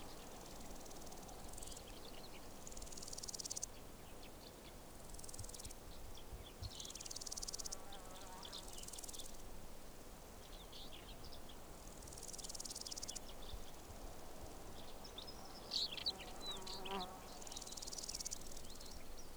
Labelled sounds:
Northern Wheatear (Oenanthe oenanthe)
- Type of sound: song